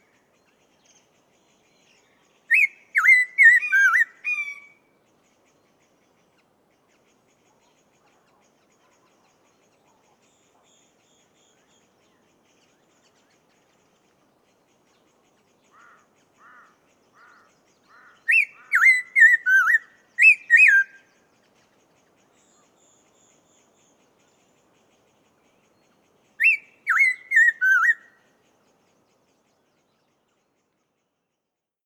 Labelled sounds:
Spotted Laughingthrush (Ianthocincla ocellata)
- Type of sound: song